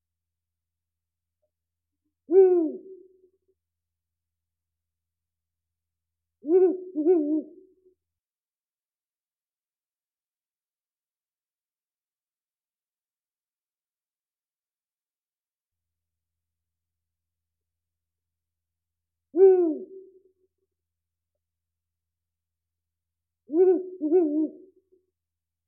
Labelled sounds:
Ural Owl (Strix uralensis)
- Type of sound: call